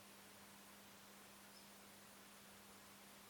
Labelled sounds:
Tree Pipit (Anthus trivialis)
- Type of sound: nocturnal flight call
- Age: juvenile
- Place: Wilhelminaoord, Westerveld, Drenthe, Netherlands
- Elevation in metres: 10
- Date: 2022-08-07 23:56